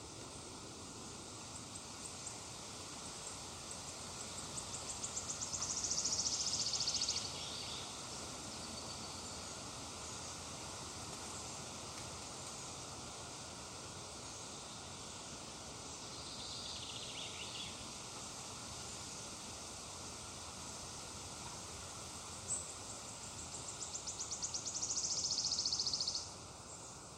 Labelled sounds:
Wood Warbler (Phylloscopus sibilatrix)
- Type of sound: song